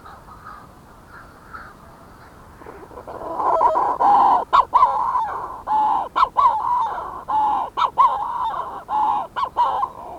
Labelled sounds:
Manx Shearwater (Puffinus puffinus)